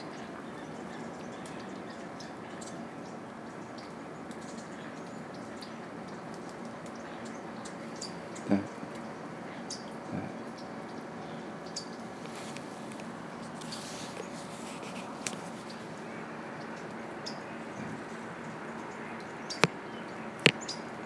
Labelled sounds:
Northern Waterthrush (Parkesia noveboracensis)
- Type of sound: call